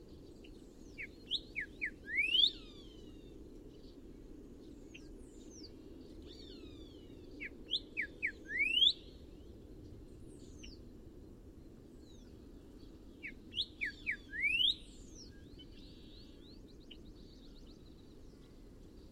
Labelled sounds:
Cinnamon-bellied Saltator (Saltator grandis)
- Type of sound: song
- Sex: male
- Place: Minatitlan, refineria de SAnta Alejandrina, Veracruz, Mexico
- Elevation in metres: 40
- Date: 2016-06-03 11:30